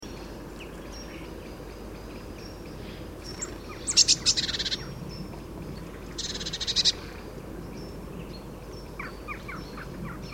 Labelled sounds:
Great Tit (Parus major)
- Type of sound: call
- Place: Le Montellier, Ain, Auvergne-Rhône-Alpes, France
- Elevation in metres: 280
- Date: 2018-12-15 09:00